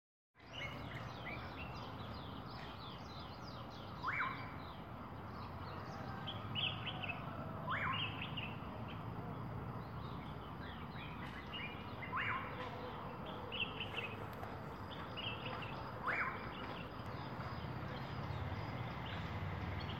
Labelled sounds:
Black-headed Gonolek (Laniarius erythrogaster)
- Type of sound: call
- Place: Kisumu, Kisumu County, Kenya
- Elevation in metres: 1200
- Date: 2017-07-10 06:36
- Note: I saw the pair of birds a few days later in the same bushes but not on the day I did the recording. Location is in a part of town that has a number of trees and not too much traffic